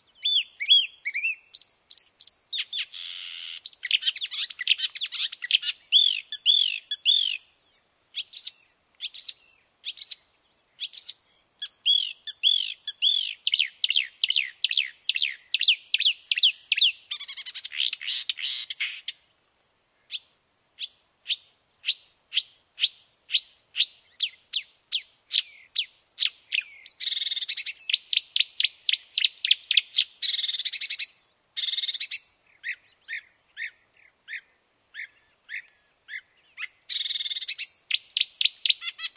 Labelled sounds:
Marsh Warbler (Acrocephalus palustris)